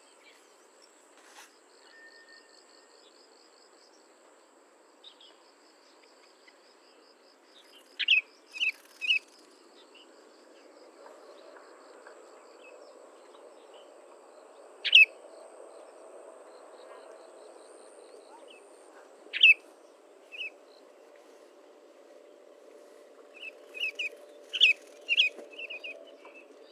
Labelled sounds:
Sooty-headed Bulbul (Pycnonotus aurigaster)
- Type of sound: call